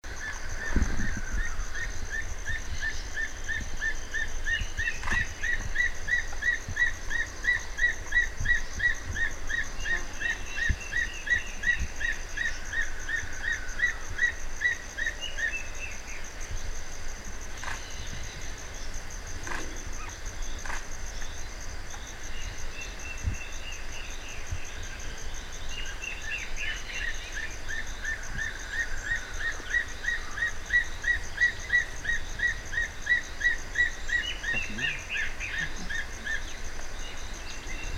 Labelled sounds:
Rufous-capped Nunlet (Nonnula ruficapilla)
- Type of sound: song
- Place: Rio Branco, Acre, Brazil
- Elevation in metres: 220
- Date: 2013-10-13 12:30